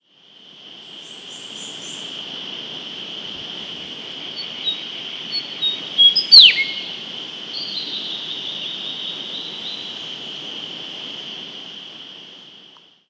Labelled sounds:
Pilotbird (Pycnoptilus floccosus)
- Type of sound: song
- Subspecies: sandlandi
- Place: Narbethong, Victoria, Australia
- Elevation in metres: 850
- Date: 2016-03-02 20:00